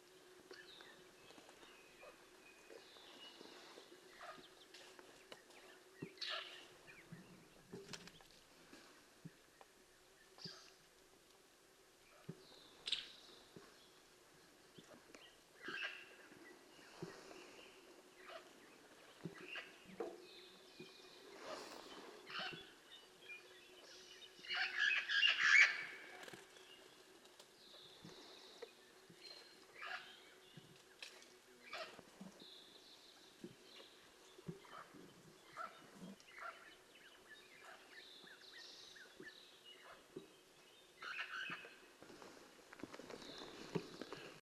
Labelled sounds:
Lilac-crowned Amazon (Amazona finschi)
- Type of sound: call